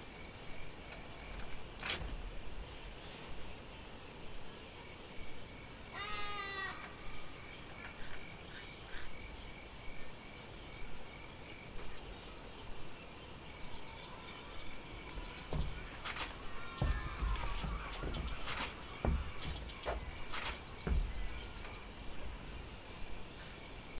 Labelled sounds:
Hadada Ibis (Bostrychia hagedash)
- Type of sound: song